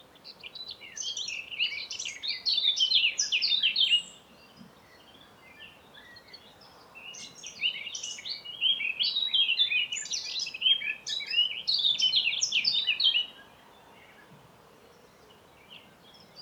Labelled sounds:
Eurasian Blackcap (Sylvia atricapilla)